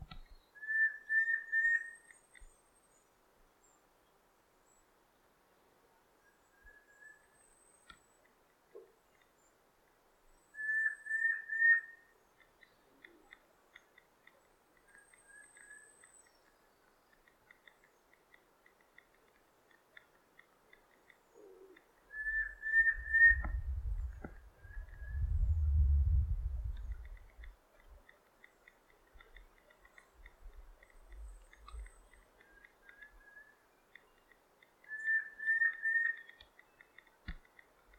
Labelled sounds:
Rufous-faced Antpitta (Grallaria erythrotis)
- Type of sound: song
- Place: Siberia, Santa Cruz, Bolivia
- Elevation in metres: 2600
- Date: 2021-03-14 08:37